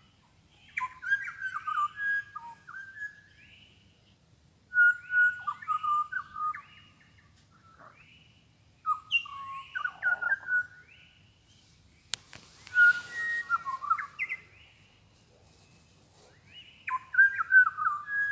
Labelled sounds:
Pied Butcherbird (Cracticus nigrogularis)
- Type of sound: dawn song